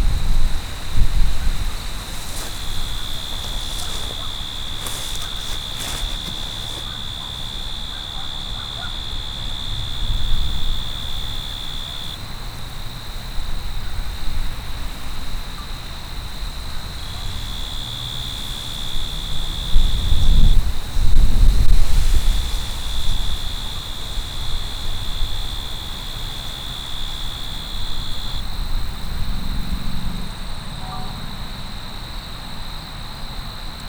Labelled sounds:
Black-horned tree cricket (Oecanthus nigricornis)
- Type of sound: calling song